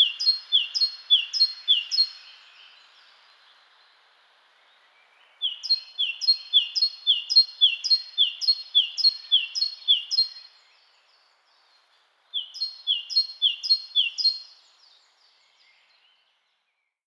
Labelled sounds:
Great Tit (Parus major)
- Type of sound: song